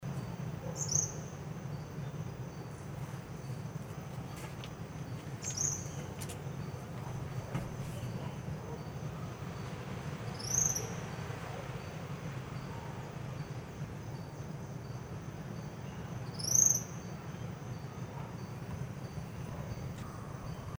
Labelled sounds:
Tropical Kingbird (Tyrannus melancholicus)
- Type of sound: call
- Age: adult
- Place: São Paulo, São Paulo, São Paulo, Brazil
- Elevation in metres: 800
- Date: 2021-01-27 18:30
- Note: Recorded on iPhone 6x using Spectogram app with external Shure MV5 microphone. Tropical Kingbird was calling from top of dead tree. Great Kiskadee was also perched on the same tree